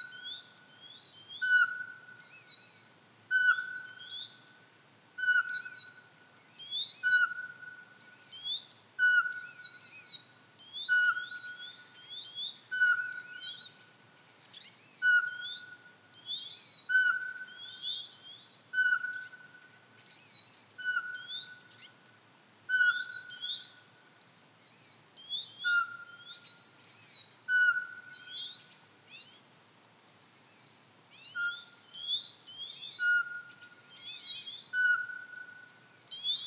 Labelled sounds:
Eurasian Pygmy Owl (Glaucidium passerinum)
- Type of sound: song